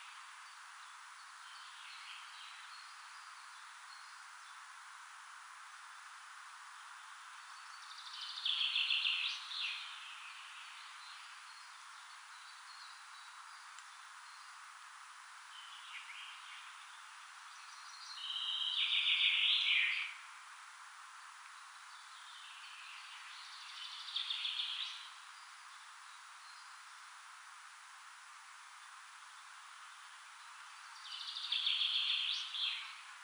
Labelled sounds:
Common Chaffinch (Fringilla coelebs)
- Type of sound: song